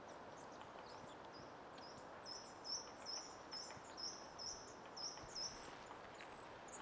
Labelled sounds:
Short-toed Treecreeper (Certhia brachydactyla)
- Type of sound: call
- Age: adult
- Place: Poznań, Poznań, Greater Poland Voivodeship, Poland
- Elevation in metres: 80
- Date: 2024-01-07 13:30